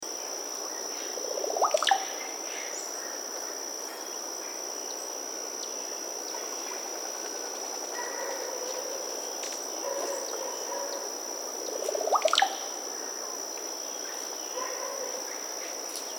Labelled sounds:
Dusky-green Oropendola (Psarocolius atrovirens)
- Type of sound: call, song
- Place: Above San Antonio, Satipo, Junín, Peru
- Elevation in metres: 1600
- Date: 2013-10-03 17:02
- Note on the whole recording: Wonderful songs followed by calls. Highpass 250Hz, volume up